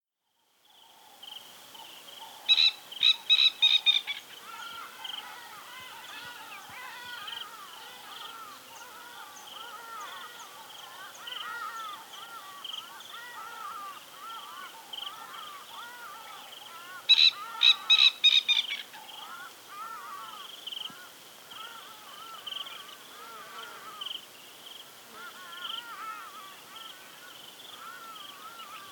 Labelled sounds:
Coqui Francolin (Campocolinus coqui)
- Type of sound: song
- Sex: male
- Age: adult
- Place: Mountain Sanctuary Park, Rustenburg (near Buffelspoort), North West, South Africa
- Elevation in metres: 1500
- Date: 1995-11-10 06:20
- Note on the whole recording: Bird calling from well wooded rocky habitat. Original analogue recording digitized; modified slightly, using high pass filtering, as well as slight amplification